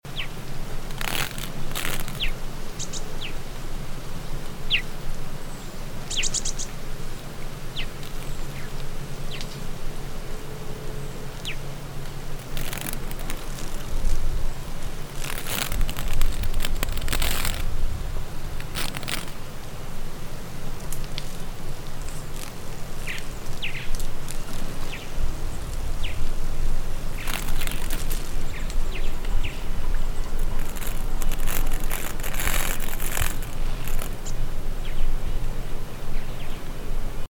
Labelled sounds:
Purple Martin (Progne subis)